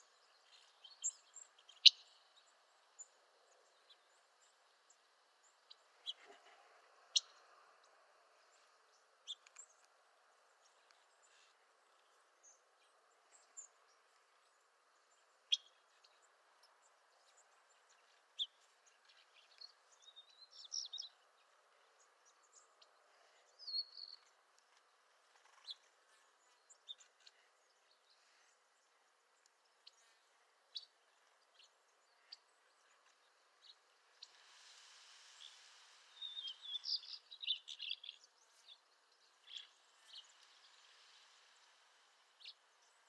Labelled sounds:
Dickcissel (Spiza americana)
- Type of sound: call